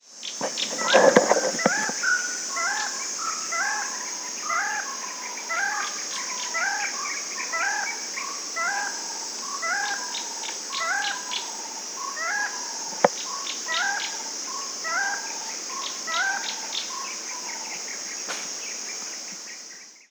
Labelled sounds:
Latham's Francolin (Peliperdix lathami)
- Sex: male
- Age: adult
- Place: Chinko Nature Reserve, Rafai, Mbomou, Central African Republic
- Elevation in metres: 700
- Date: 2021-09-05 08:30